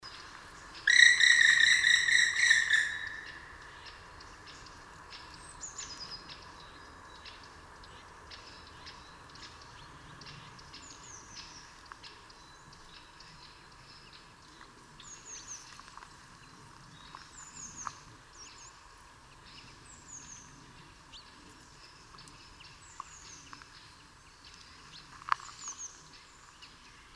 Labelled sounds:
Black Woodpecker (Dryocopus martius)
- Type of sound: alarm call
- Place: Meadow Nannhofen, Oberbayern, Bayern, Germany
- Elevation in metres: 550
- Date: 2017-08-27 09:00
- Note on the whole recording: Editing: High-pass filter, cutoff frequency 1kHz, no amplification. Equipment: Olympus WS-822 digital recorder with Wildtronics Mono amplified parabolic microphone